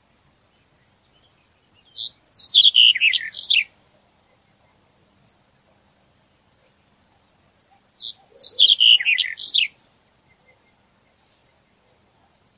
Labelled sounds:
Black-headed Bunting (Emberiza melanocephala)
- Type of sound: song